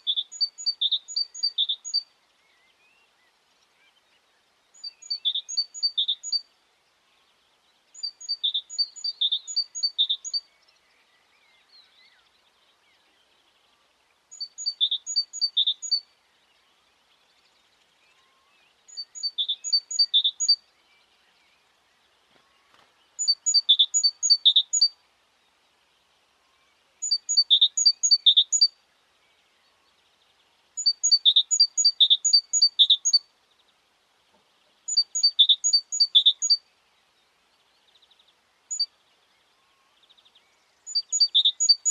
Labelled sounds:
Great Tit (Parus major)
- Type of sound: song